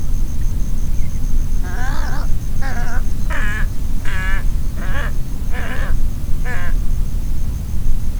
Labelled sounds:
Tricolored Heron (Egretta tricolor)
- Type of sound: call
- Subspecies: ruficollis
- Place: Cuyutlán, Armería Municipality, Colima, Mexico
- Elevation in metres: 0
- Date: 2024-03-17 09:00